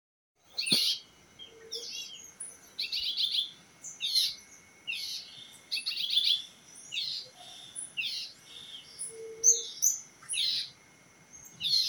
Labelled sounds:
Thick-billed Euphonia (Euphonia laniirostris)
- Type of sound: song
- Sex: female, male
- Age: adult
- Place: El Valle de Antón, Coclé Province, Panama
- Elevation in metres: 600
- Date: 2022-04-04 06:00